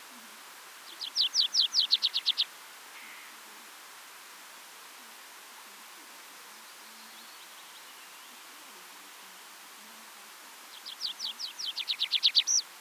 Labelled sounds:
Tree Pipit (Anthus trivialis)